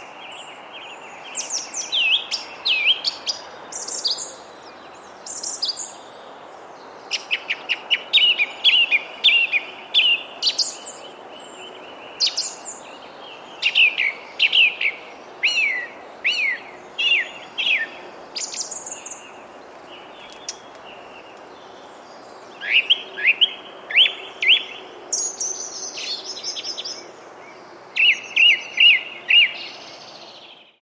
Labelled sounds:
Song Thrush (Turdus philomelos)
- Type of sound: song